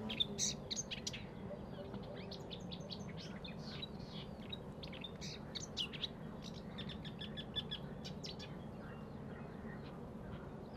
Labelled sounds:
Marsh Warbler (Acrocephalus palustris)
- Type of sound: song